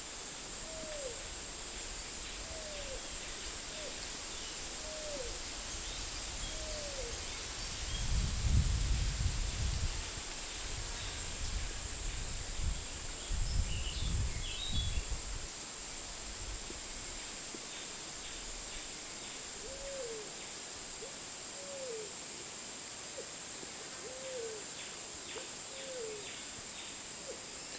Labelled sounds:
Rose-crowned Fruit Dove (Ptilinopus regina)
- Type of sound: call
- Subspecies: roseipileum
- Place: Lakawahi area, southern peninsula, Romang Island, Indonesia
- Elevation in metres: 300
- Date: 2010-10-19 11:30